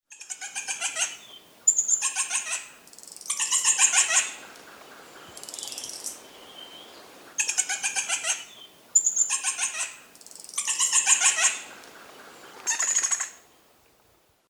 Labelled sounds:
Powerful Woodpecker (Campephilus pollens)
- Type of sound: alarm call
- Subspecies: pollens
- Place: Napo: 'Cabañas San Isidro', 1-2 km SW Cosanga, Ecuador
- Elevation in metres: 2000